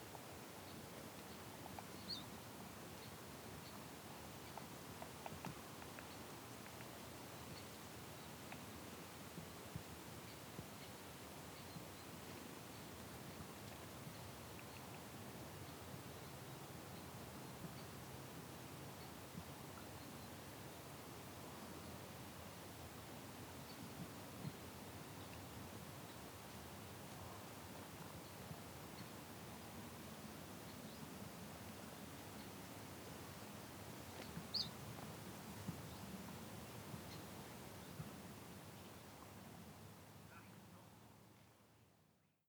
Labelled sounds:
Common Chiffchaff (Phylloscopus collybita)
- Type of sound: call